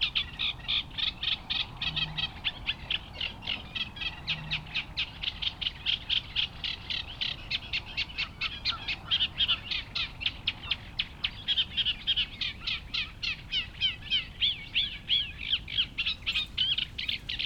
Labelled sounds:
Eurasian Reed Warbler (Acrocephalus scirpaceus)
- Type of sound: song